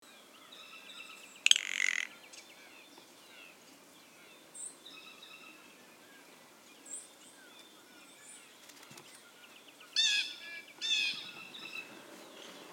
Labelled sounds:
Blue Jay (Cyanocitta cristata)
- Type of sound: call
- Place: Miesville Ravine Park Reserve, Goodhue County, Minnesota, United States
- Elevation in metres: 220
- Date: 2014-04-18 07:30
- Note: Rattle call from a bird perched at the top of a small leafless tree. Sound accompanied by bobbing of body. Overcast and cold. Recorded with homemade parabolic reflector and Sony PCM-M10. HPF